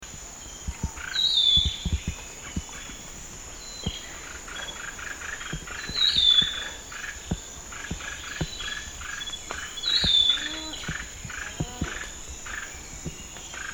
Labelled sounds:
Bornean Black-capped Babbler (Pellorneum capistratoides)
- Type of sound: song
- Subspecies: morrelli
- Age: adult
- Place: Kinabatangan District (near Kinabatangan), Bahagian Sandakan, Sabah, Malaysia
- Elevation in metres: 20
- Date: 2022-05-24 08:30